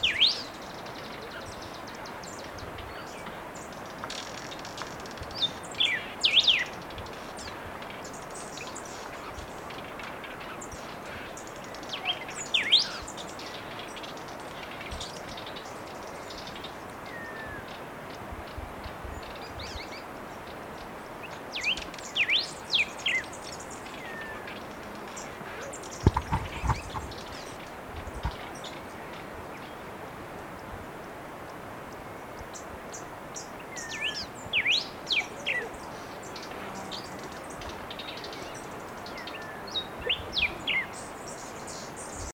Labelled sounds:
Golden-billed Saltator (Saltator aurantiirostris)
- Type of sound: song